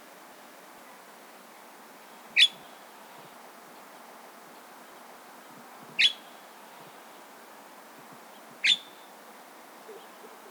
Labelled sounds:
California Thrasher (Toxostoma redivivum)